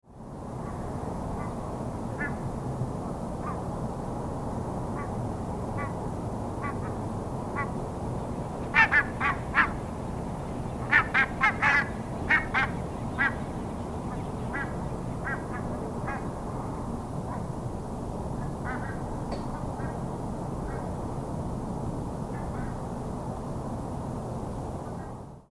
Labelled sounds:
Barnacle Goose (Branta leucopsis)
- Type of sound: nocturnal flight call
- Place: Helsinki, Helsinki, Uusimaa, Finland
- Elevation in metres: 40
- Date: 2020-04-30 23:36